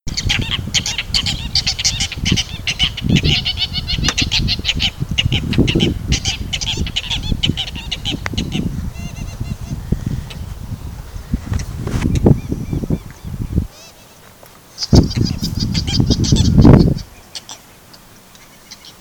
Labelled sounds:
Wattled Jacana (Jacana jacana)
- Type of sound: alarm call
- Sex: female, male
- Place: Laguna del Diario, Maldonado, Uruguay
- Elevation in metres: 5
- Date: 2012-12-17 17:00